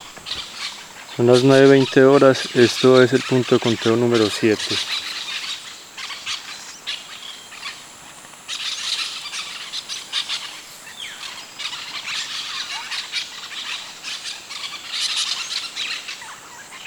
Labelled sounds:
Brown-throated Parakeet (Eupsittula pertinax)
- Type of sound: song
- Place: Finca La Envidia, Vereda Puna Puna, Tame, Arauca, Colombia
- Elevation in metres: 305
- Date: 2015-04-02 09:20